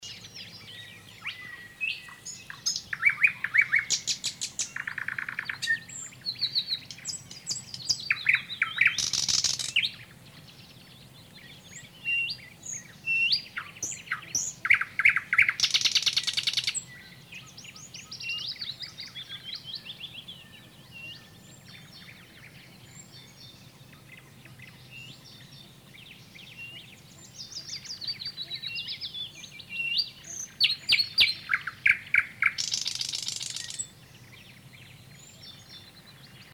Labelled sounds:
Thrush Nightingale (Luscinia luscinia)
- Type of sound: song
- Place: Porsemosen, Denmark
- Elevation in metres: 10
- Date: 1982-05-14